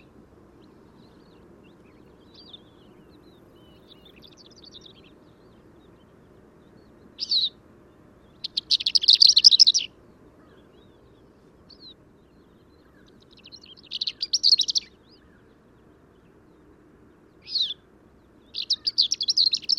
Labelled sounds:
Greater Short-toed Lark (Calandrella brachydactyla)
- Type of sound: song